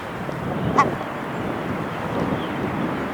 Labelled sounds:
Barnacle Goose (Branta leucopsis)
- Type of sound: alarm call
- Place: Jökulsárlón, Iceland
- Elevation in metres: 0
- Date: 2018-08-08 06:00